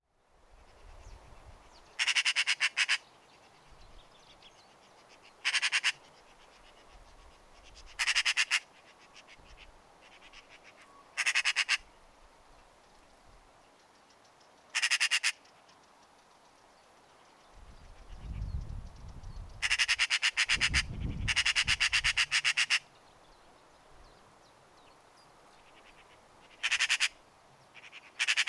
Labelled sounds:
Eurasian Magpie (Pica pica)
- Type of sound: call
- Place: Marjal dels Moros (Sagunt), Valencia, Comunidad Valenciana, Spain
- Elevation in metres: 0
- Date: 2021-03-01 10:30